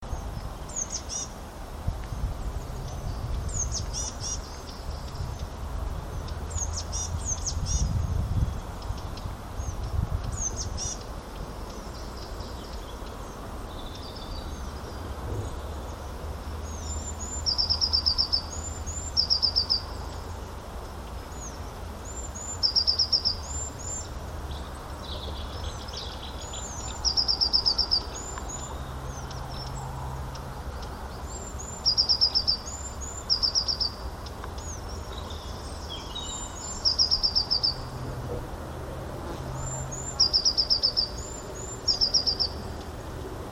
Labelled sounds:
Eurasian Blue Tit (Cyanistes caeruleus)
- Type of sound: call
- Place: Vila Real, Vila Real, Portugal
- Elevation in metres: 500
- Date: 2017-04-03 16:00